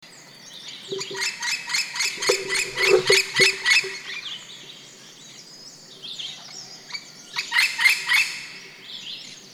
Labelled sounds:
Orange-winged Amazon (Amazona amazonica)
- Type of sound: flight call
- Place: Porto Seguro, Bahia, Brazil
- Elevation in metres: 80
- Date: 2014-09-19 07:00
- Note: FCF01293 - Fonoteca Casa da Floresta